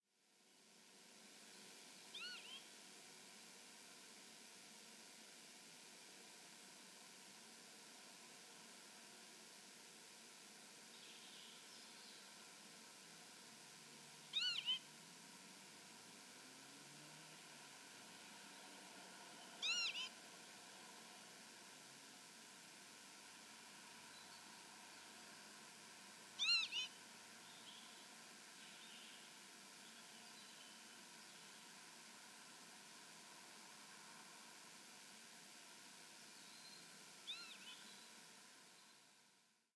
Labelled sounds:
Northern Lapwing (Vanellus vanellus)
- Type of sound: nocturnal flight call
- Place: Panazol, Haute-Vienne, Nouvelle-Aquitaine, France
- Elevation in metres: 300
- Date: 2023-02-25 05:11